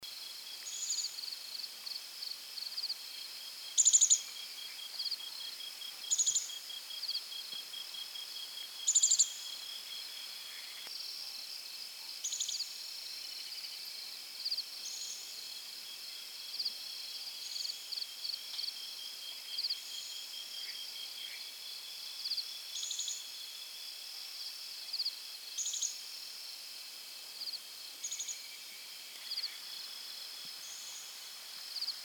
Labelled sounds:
Bukidnon Woodcock (Scolopax bukidnonensis)
- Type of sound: nocturnal flight call, roding
- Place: New Bataan, Compostela Valley, Davao Region, Philippines
- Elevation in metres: 1100
- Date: 2020-02-10 06:08